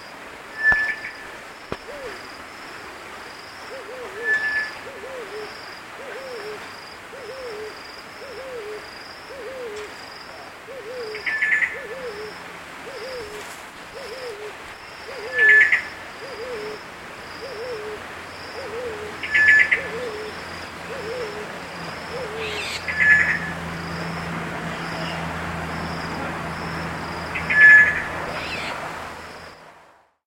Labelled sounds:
Mourning Collared Dove (Streptopelia decipiens)
- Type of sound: song